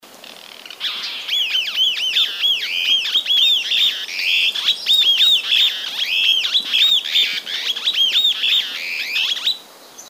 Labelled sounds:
Three-toed Jacamar (Jacamaralcyon tridactyla)
- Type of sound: song
- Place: Dores de Guanhães, Minas Gerais, Brazil
- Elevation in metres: 480
- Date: 2010-07-20 09:07